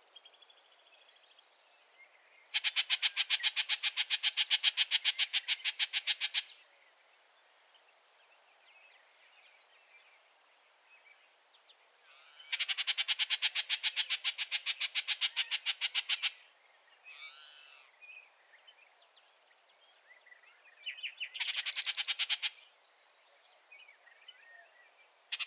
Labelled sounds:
Bullock's Oriole (Icterus bullockii)